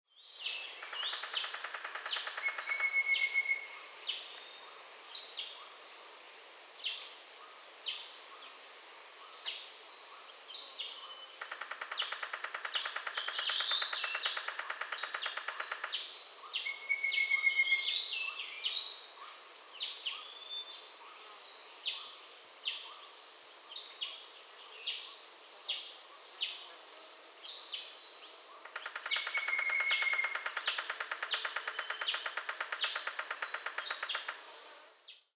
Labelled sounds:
Speckled Piculet (Picumnus innominatus)
- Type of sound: drumming
- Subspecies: malayorum
- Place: Tambon Ban Luang, Amphoe Chom Thong, Chang Wat Chiang Mai, Thailand
- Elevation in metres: 1600
- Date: 2016-02-23 14:00